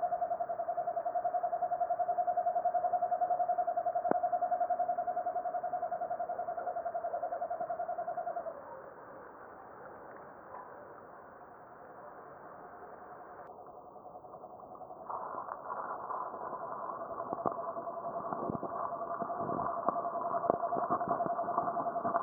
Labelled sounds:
Yungas Screech Owl (Megascops hoyi)
- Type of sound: call